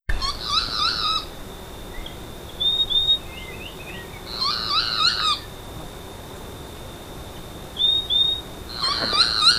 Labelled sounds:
Purple-throated Euphonia (Euphonia chlorotica)
- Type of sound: call
- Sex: male
- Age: adult
- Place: Pousada do Parque, Chapada dos Guimares, Mato Grosso, Brazil
- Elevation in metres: 700
- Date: 2017-10-06 09:00
- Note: Two of the calls on this recording are definitely Purple-throated Euphonia, however I am not certain whether the other three calls are a possible alarm call of the Purple-throated Euphonia or another species. The unknown calls do sound very similar to LNS Catalogue Number 19978 on Macaulay Library